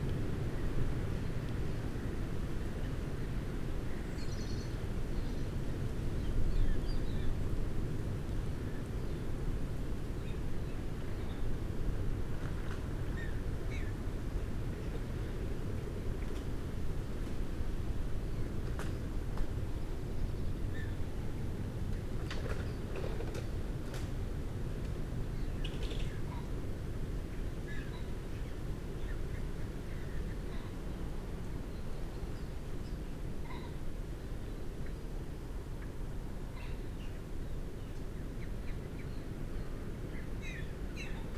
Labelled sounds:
Common Pheasant (Phasianus colchicus)